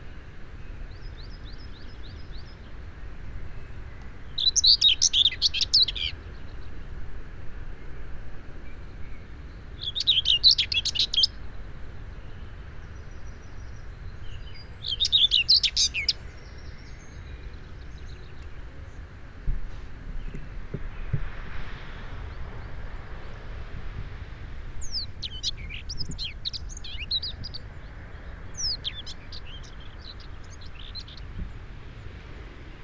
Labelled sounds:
Common Whitethroat (Curruca communis)